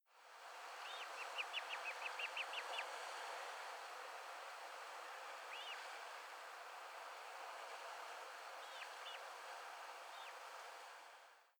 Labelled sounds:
Elliot's Storm Petrel (Oceanites gracilis)
- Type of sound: begging call, call
- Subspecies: gracilis
- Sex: female, male
- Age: juvenile, nestling
- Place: Isla Chungungo, Chile
- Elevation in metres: 30
- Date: 2020-01-06 02:08